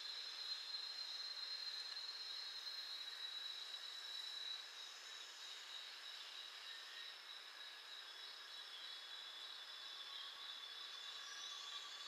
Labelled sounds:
Tschudi's Woodcreeper (Xiphorhynchus chunchotambo)
- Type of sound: call